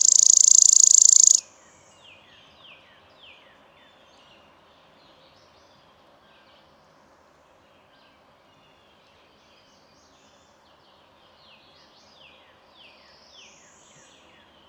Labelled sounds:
Worm-eating Warbler (Helmitheros vermivorum)
- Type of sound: song